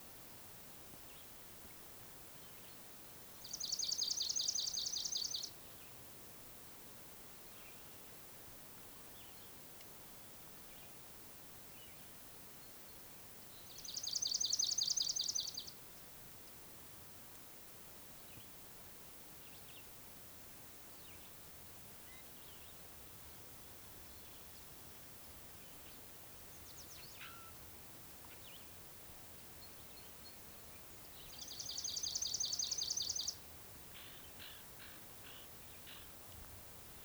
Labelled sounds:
Swamp Sparrow (Melospiza georgiana)
- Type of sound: song
- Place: Kawartha Lakes (near Kirkfield), Kawartha Lakes, Ontario, Canada
- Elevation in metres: 260
- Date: 2023-05-26 07:00